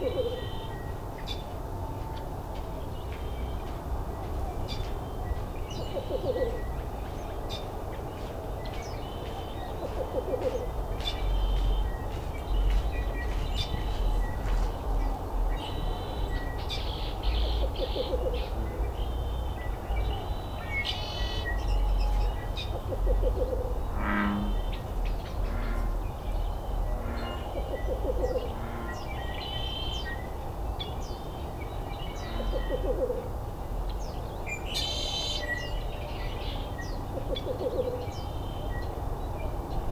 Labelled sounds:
Least Bittern (Ixobrychus exilis)
- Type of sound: call